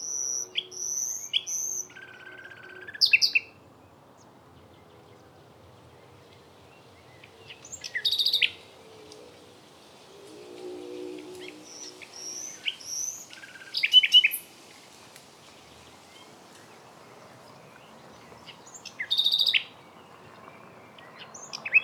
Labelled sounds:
Common Nightingale (Luscinia megarhynchos)
- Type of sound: song